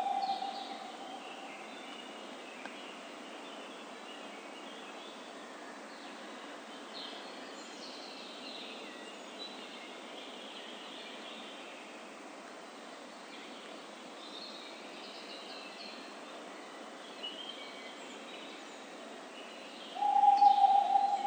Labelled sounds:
Tawny Owl (Strix aluco)
- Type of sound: song